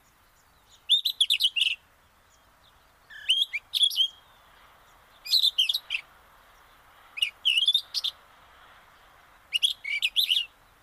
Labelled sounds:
Rufous-tailed Scrub Robin (Cercotrichas galactotes)
- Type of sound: song